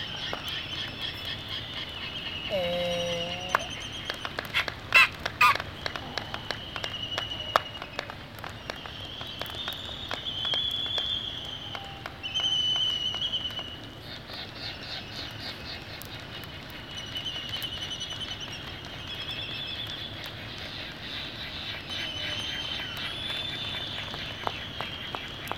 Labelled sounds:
Laysan Albatross (Phoebastria immutabilis)